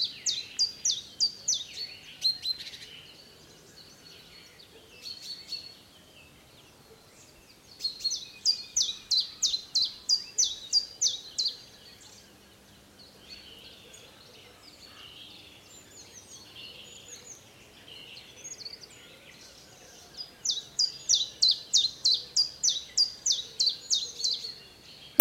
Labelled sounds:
Common Chiffchaff (Phylloscopus collybita)
- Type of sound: song